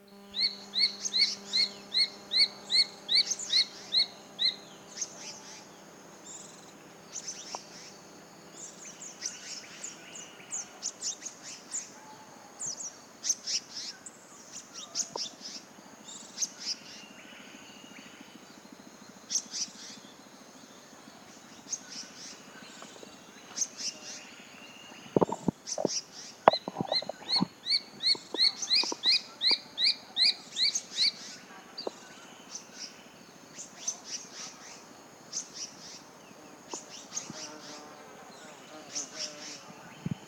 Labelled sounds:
Variable Goshawk (Accipiter hiogaster)
- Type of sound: call
- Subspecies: sylvestris
- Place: Mausambi - near Maurole, Kabupaten Ende, Nusa Tenggara Timur, Indonesia
- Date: 1998-09-03
- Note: Some treatments maintain "Tenggara Goshawk" as monotypic species based on size. (more genetic, vocal and morphological research required). [p.174, Birds of the Indonesian archipelago]